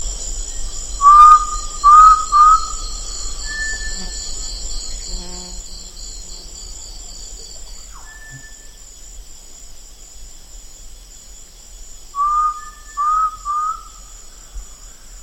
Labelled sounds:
Undulated Tinamou (Crypturellus undulatus)
- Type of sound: song
- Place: Amazonia Lodge, Alto Madre de Dios, Peru
- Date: 2004-12-03 17:15
- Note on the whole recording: in varzea. No playback. Distance to observer: 25 m. Tape counter: 495